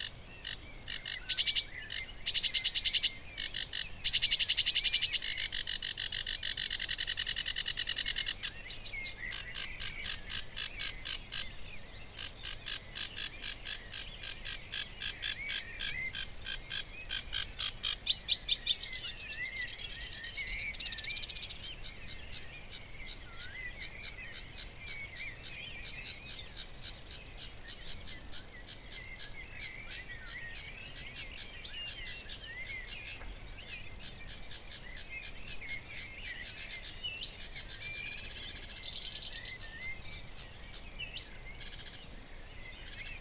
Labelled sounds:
Sedge Warbler (Acrocephalus schoenobaenus)
- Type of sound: song